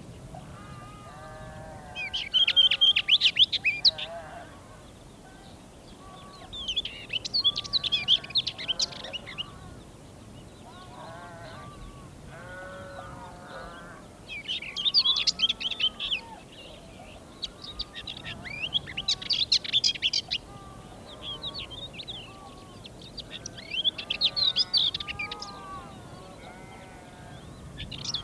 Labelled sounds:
Lesser Whitethroat (Curruca curruca)
- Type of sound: song